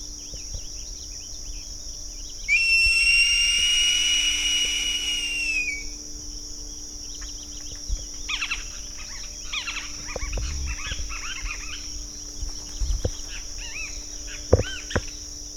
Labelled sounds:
Great Black Hawk (Buteogallus urubitinga)
- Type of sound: song